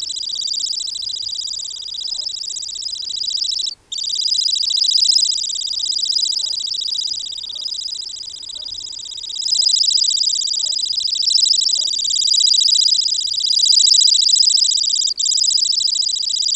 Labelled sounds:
Temminck's Stint (Calidris temminckii)
- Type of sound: song